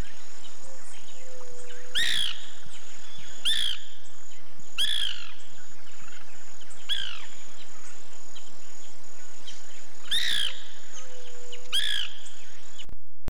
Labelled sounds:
White Woodpecker (Melanerpes candidus)
- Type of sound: call